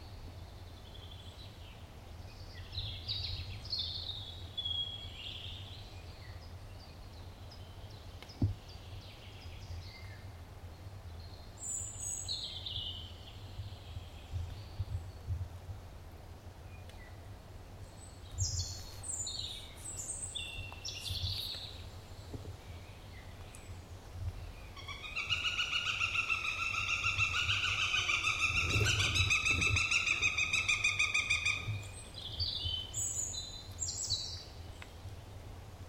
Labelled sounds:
Northern Goshawk (Accipiter gentilis)
- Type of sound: call